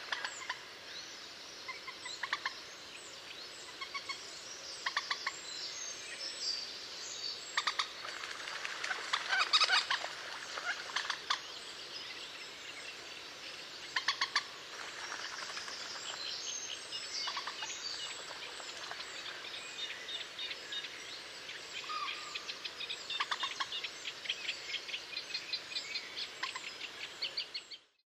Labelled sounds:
Common Moorhen (Gallinula chloropus)
- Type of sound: call